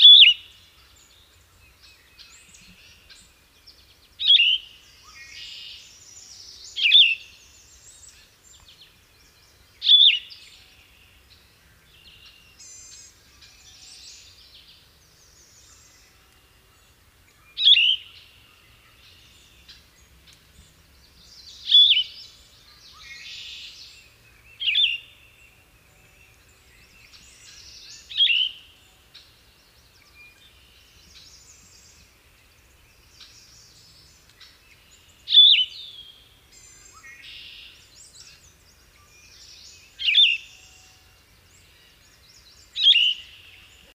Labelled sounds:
Yellow-throated Vireo (Vireo flavifrons)
- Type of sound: song